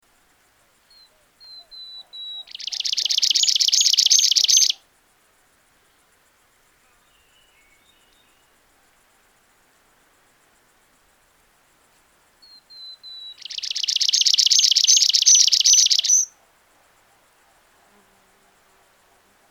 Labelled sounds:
Cinnamon Bracken Warbler (Bradypterus cinnamomeus)
- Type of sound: song
- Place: Minunu Hut, Mt. Mulanje, Southern Region, Malawi
- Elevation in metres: 2000
- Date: 2023-09-30